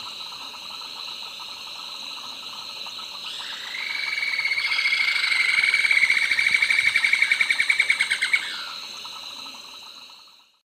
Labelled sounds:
Cinnamon-throated Woodcreeper (Dendrexetastes rufigula)